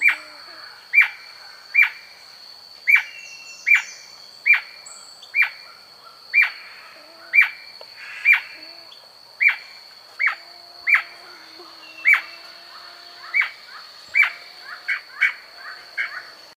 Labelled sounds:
White-streaked Antvireo (Dysithamnus leucostictus)
- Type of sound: call